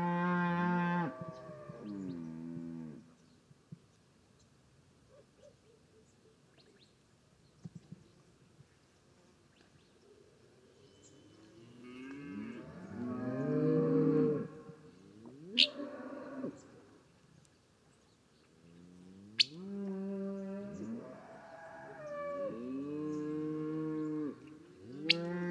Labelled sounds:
Dickcissel (Spiza americana)
- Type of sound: call